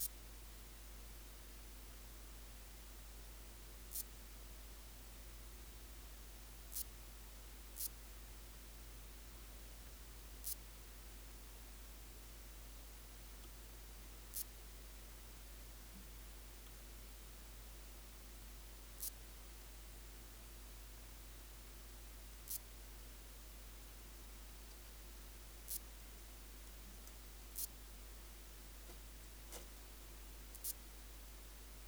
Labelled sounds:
Bei-Bienko's Bush-cricket (Yersinella beybienkoi)
- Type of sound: calling song